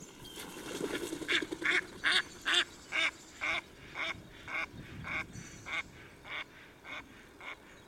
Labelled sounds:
Mallard (Anas platyrhynchos)
- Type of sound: flight call
- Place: Saint-Lucien, Eure-et-Loir, Centre-Val de Loire, France
- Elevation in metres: 140
- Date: 2021-03-14 08:30